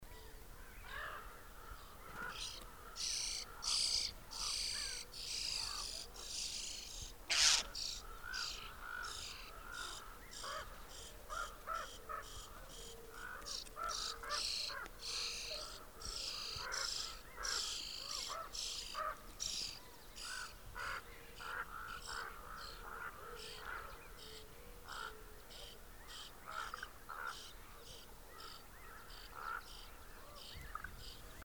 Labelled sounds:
Common Starling (Sturnus vulgaris)
- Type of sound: call
- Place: Laguna Hanson, Sierra Juarez, Mexico
- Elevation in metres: 1600
- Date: 2006-05-12
- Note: calls at nest hole, presumably including juveniles